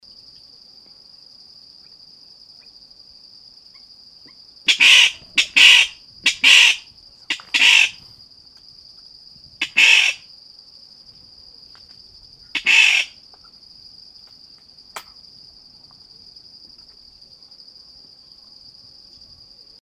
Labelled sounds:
Mangrove Rail (Rallus longirostris)
- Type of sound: call, chatter calls
- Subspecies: cypereti
- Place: Aguas Verdes Aquaculture ponds, Tumbes, Peru
- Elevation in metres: 2
- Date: 2009-06-02 09:40